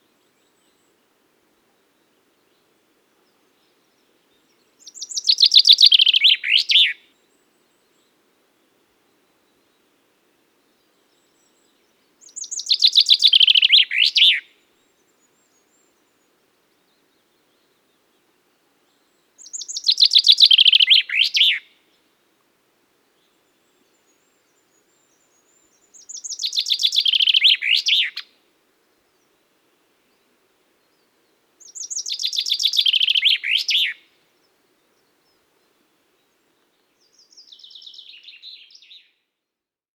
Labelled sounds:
Common Chaffinch (Fringilla coelebs)
- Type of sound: song